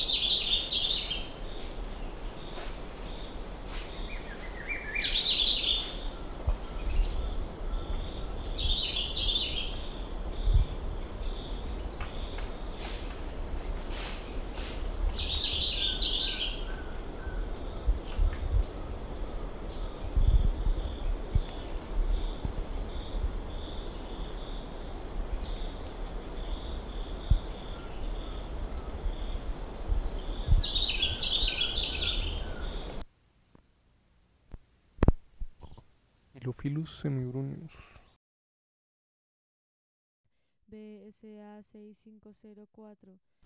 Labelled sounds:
Rufous-naped Greenlet (Pachysylvia semibrunnea)